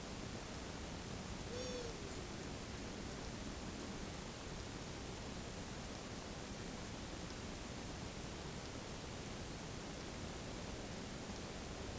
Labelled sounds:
Long-eared Owl (Asio otus)
- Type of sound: song